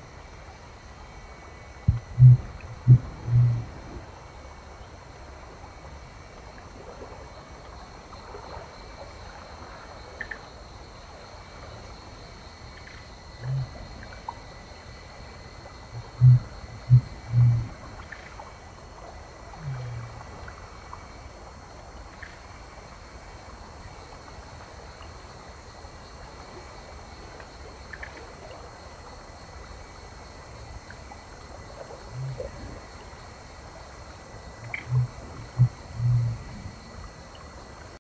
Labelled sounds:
Blue-billed Curassow (Crax alberti)
- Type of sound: song